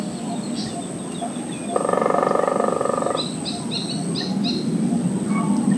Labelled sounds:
Freckle-breasted Woodpecker (Dendrocopos analis)
- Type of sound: drumming
- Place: Ko Kret (near Tambon Ko Kret), Amphoe Pak Kret, Chang Wat Nonthaburi, Thailand
- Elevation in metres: 0
- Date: 2024-04-04 11:48